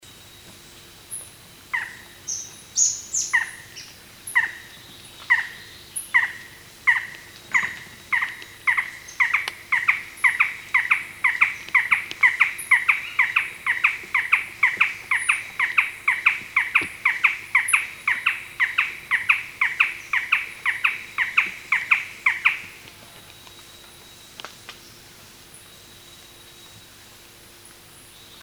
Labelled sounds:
Long-tailed Tapaculo (Scytalopus micropterus)
- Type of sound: song
- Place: Morona-Santiago: w-slope Cord. de Cutucú, Ecuador
- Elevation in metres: 1650
- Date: 2002-08-19 07:30